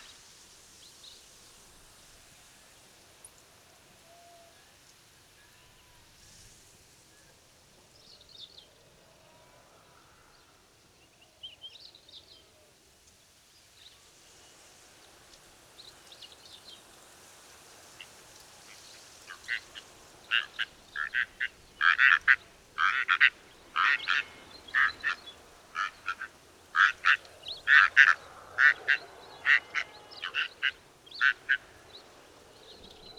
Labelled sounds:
Karoo Korhaan (Eupodotis vigorsii)
- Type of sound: call